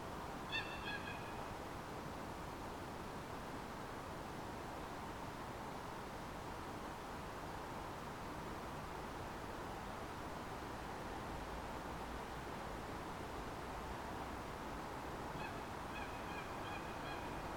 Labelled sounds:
Eurasian Coot (Fulica atra)
- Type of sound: nocturnal flight call